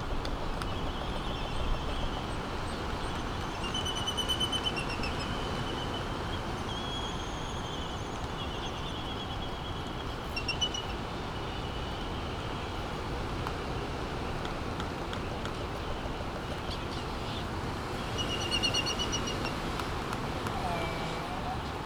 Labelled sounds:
Laysan Albatross (Phoebastria immutabilis)
- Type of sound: display